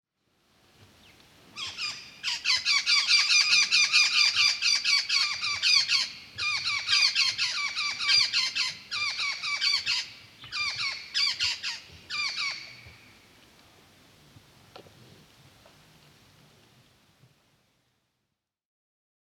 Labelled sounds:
Southern White-crowned Shrike (Eurocephalus anguitimens)
- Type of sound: call
- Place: Northern Tuli Game Reserve, Botswana
- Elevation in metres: 550
- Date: 2023-09-09 05:00